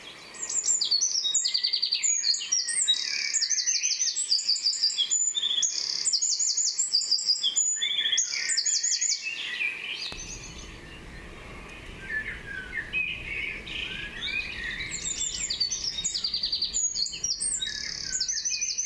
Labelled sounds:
Eurasian Wren (Troglodytes troglodytes)
- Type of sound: song
- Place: Neu Wulmstorf (Harburg, Niedersachsen), Germany
- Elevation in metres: 10
- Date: 2020-06-16 04:50